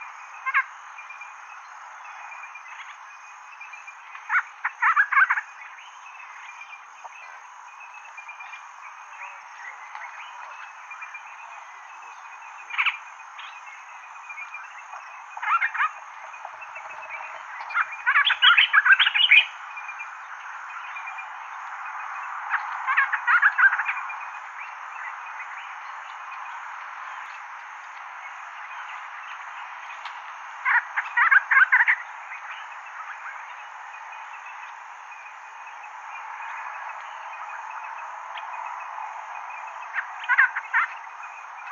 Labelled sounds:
Simple Greenbul (Chlorocichla simplex)
- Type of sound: call, song
- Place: Erunwon (near Ijebu Ode), Ijebu ode, Ogun State, Nigeria
- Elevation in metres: 70
- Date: 2018-01-31 07:00
- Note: calls or song